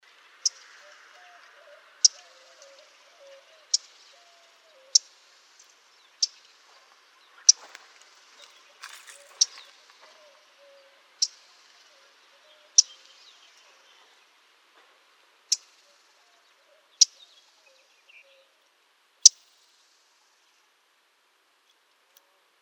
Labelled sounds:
MacGillivray's Warbler (Geothlypis tolmiei)
- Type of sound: call
- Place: San Simon Cienega, Cochise County, Arizona, United States
- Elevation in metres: 1100
- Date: 2015-04-29 07:39
- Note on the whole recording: migrant male calling while foraging low in mesquites